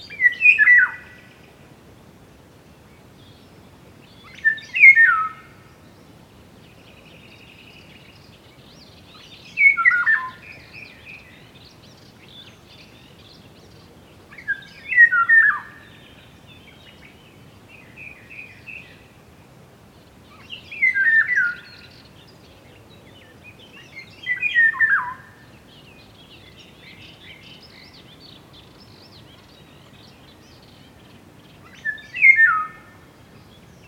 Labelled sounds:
Eurasian Golden Oriole (Oriolus oriolus)
- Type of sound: song